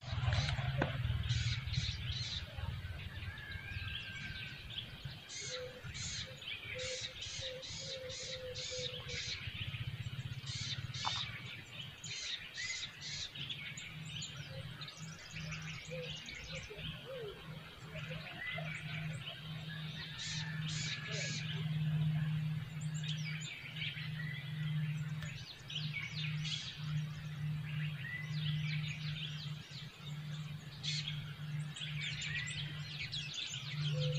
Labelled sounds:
Usambara Double-collared Sunbird (Cinnyris usambaricus)
- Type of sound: call
- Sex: male
- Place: Magamba, west usambara, Tanzania
- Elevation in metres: 1700
- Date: 2022-09-22 7:20
- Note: on a flowering bush near the road